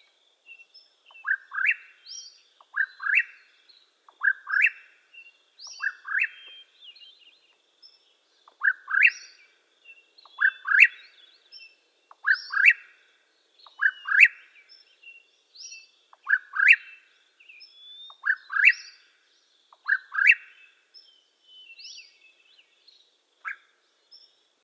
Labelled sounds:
Mexican Whip-poor-will (Antrostomus arizonae)